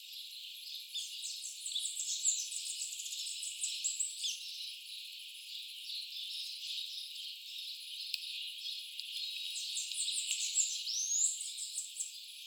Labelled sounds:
Bananaquit (Coereba flaveola)
- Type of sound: song
- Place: Aracati, Ceará, Brazil
- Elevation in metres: 50
- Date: 2019-01-31 10:00